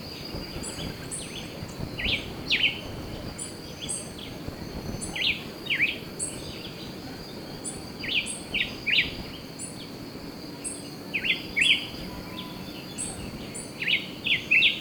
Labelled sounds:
Black-whiskered Vireo (Vireo altiloquus)
- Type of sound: song